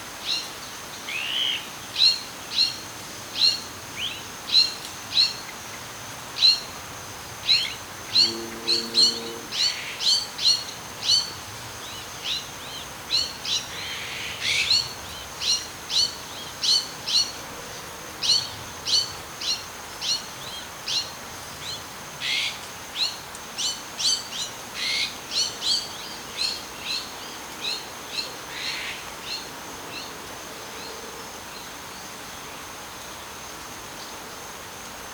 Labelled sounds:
Iberian Magpie (Cyanopica cooki)
- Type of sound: call
- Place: Santiago (near Tavira), Tavira, Faro, Portugal
- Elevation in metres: 10
- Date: 2019-07-12 11:08